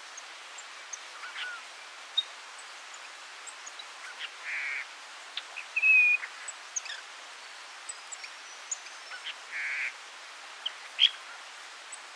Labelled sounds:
Scrubtit (Acanthornis magna)
- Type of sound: song?